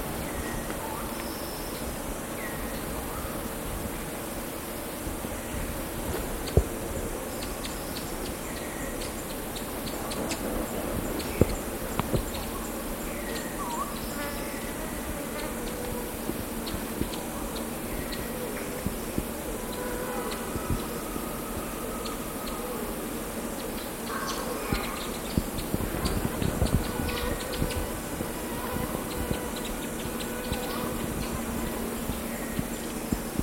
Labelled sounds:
Pygmy Longbill (Oedistoma pygmaeum)
- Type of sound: song